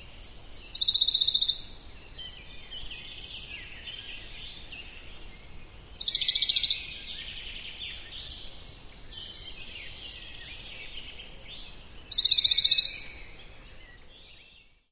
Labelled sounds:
Western Bonelli's Warbler (Phylloscopus bonelli)
- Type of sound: song